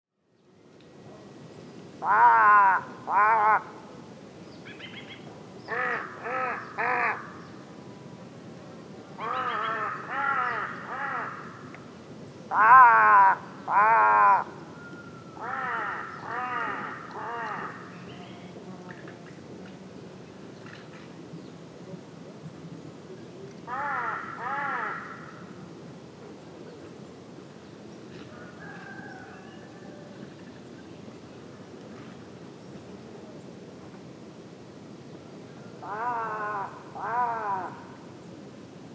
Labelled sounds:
Large-billed Crow (Corvus macrorhynchos)
- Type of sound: call
- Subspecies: intermedius
- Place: Langtang National Park (near Sing Gompa), Rasuwa, Bagmati Province, Nepal
- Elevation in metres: 3500
- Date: 2023-03-07 09:30